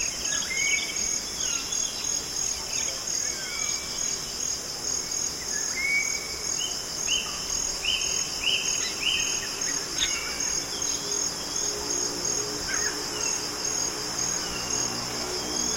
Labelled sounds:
Rusty-breasted Cuckoo (Cacomantis sepulcralis)
- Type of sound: song